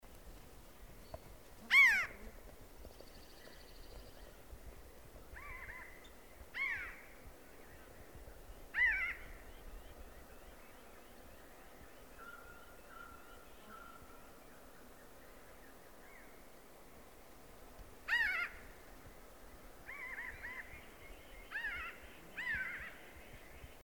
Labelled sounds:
Pinyon Jay (Gymnorhinus cyanocephalus)
- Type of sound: call
- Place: La Corona Arriba, Sierra San Pedro Martir, Baja California, Mexico
- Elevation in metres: 2400
- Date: 2001-06-16